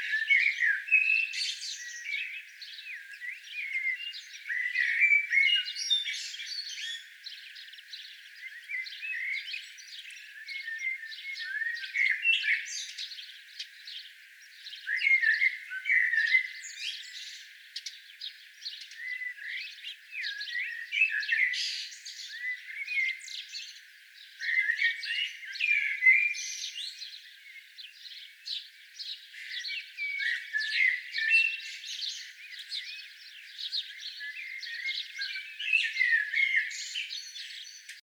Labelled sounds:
Common Blackbird (Turdus merula)
- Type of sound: song